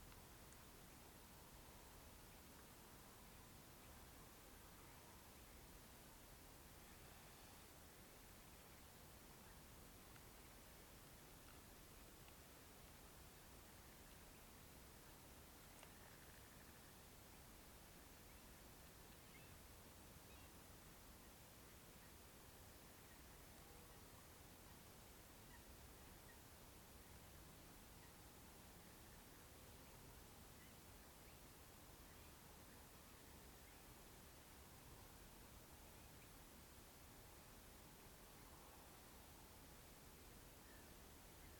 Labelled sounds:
Spotted Crake (Porzana porzana)
- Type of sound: song